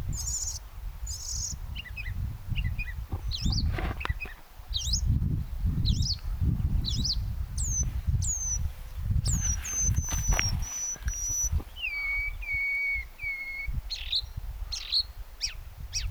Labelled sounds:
Kalahari Scrub Robin (Cercotrichas paena)